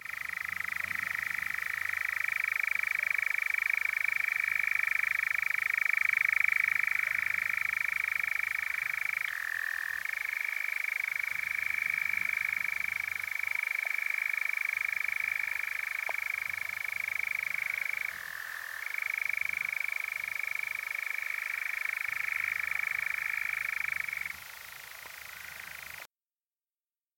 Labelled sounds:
European Nightjar (Caprimulgus europaeus)
- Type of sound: song
- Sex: male
- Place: Hankley Common, Surrey, England, United Kingdom
- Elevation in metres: 70
- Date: 2020-05-20 21:45